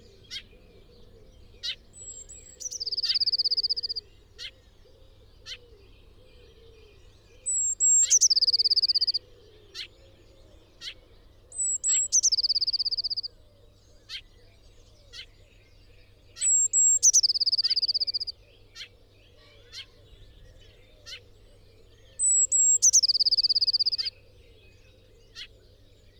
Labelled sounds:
Eurasian Blue Tit (Cyanistes caeruleus)
- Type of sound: call